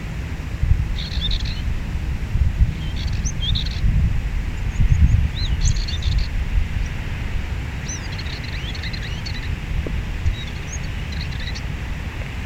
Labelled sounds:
Dartford Warbler (Curruca undata)
- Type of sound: song
- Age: adult
- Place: Arrondissement de Béziers (near Valras-Plage), Hérault, Occitanie, France
- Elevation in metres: 0
- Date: 2021-11-19 16:00